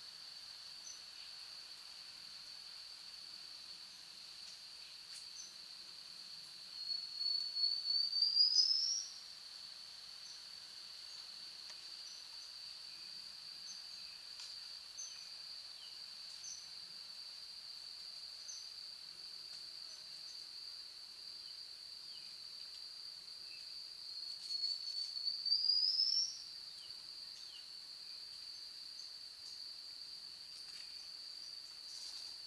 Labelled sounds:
Prairie Warbler (Setophaga discolor)
- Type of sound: song